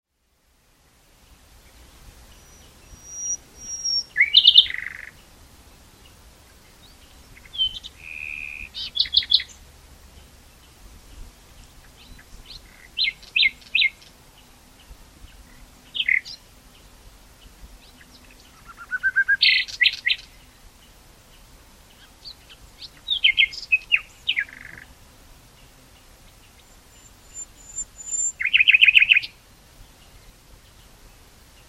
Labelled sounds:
Common Nightingale (Luscinia megarhynchos)
- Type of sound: song
- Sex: male
- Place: Chervenakovets, Strelcha, Pazardzhik Province, Bulgaria
- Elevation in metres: 480
- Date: 2015-06-01 15:52